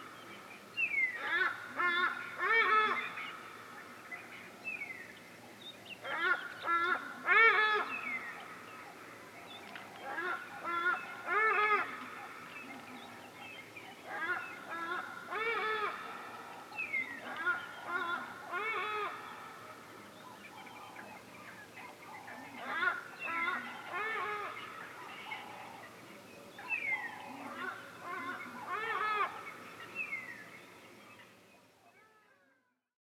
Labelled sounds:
Hadada Ibis (Bostrychia hagedash)
- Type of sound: flight call